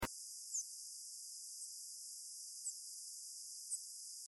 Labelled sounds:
Savannah Sparrow (Passerculus sandwichensis)
- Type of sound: flight call, nocturnal flight call
- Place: United States Caroline New York Nocturnal Flight Call Recording Station, United States
- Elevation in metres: 420
- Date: 2013-04-23 00:00
- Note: Nocturnal flight call recording station. Recordings made between midnight and 5 AM. This is a recording of 4 different Savannah Sparrows